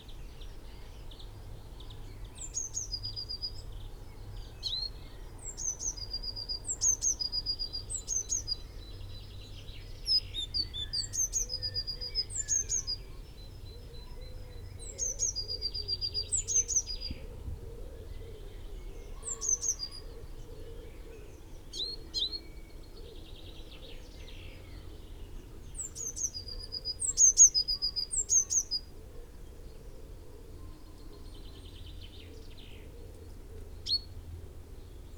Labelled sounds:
Eurasian Blue Tit (Cyanistes caeruleus)
- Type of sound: song
- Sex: male
- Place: Ryedale (near West Lutton), North Yorkshire, England, United Kingdom
- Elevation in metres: 100
- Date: 2013-04-07 05:43